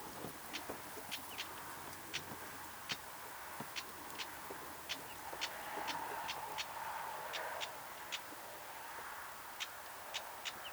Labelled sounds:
Booted Warbler (Iduna caligata)